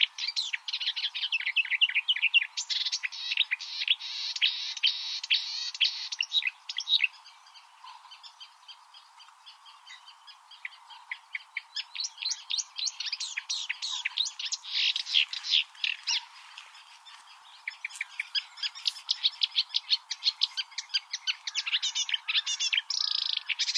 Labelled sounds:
Marsh Warbler (Acrocephalus palustris)
- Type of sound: song